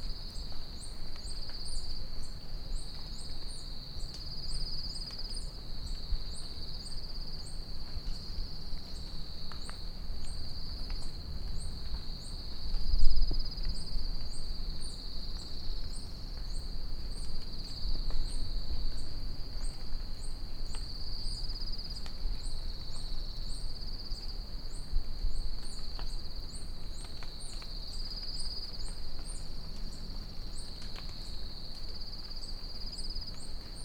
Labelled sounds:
Grey-chinned Hermit (Phaethornis griseogularis)
- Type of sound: song